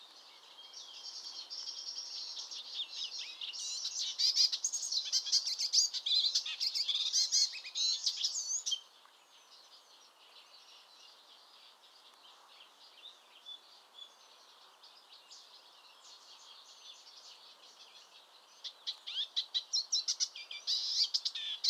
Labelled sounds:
Western Olivaceous Warbler (Iduna opaca)
- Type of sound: song
- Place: charca de diego puertas, los palacios, sevilla, andalucía, Spain
- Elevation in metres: 10
- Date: 2018-05-04 21:30